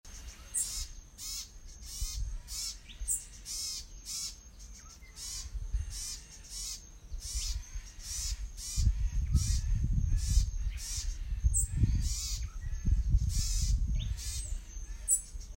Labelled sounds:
House Wren (Troglodytes aedon)
- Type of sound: song
- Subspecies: rufescens
- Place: Roseau, Saint George Parish, Dominica
- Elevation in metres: 300
- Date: 2019-01-04 07:20
- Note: I am unsure which sound type this is, and would like to know. Anyone has suggestions?